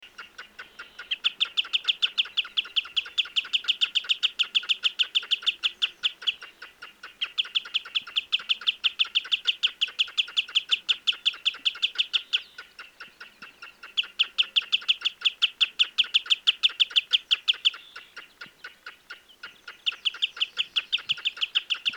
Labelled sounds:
Wood Sandpiper (Tringa glareola)
- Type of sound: alarm call
- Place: Soppero, Lappland, Sweden